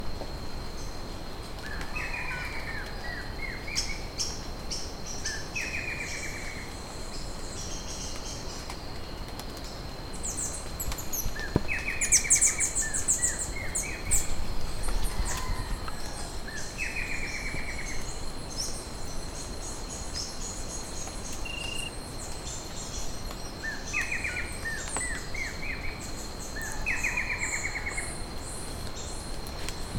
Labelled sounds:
Blackish Antbird (Cercomacroides nigrescens)
- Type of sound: song
- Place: Finca Palmonte, Cantón Baños, Tungurahua, Ecuador
- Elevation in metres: 1400
- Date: 2019-12-15 06:30